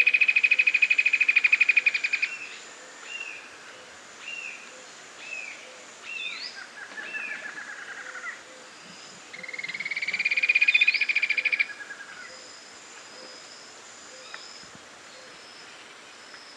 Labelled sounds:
Amazonian Streaked Antwren (Myrmotherula multostriata)
- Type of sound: song